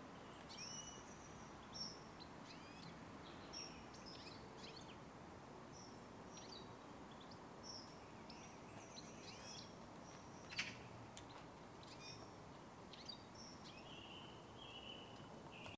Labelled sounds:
Song Thrush (Turdus philomelos)